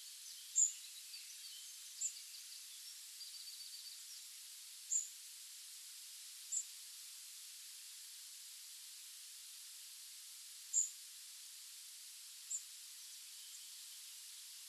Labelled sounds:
Eurasian Wren (Troglodytes troglodytes)
- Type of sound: begging call